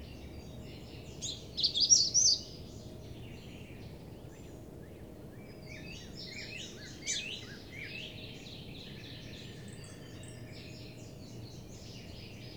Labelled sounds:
Magnolia Warbler (Setophaga magnolia)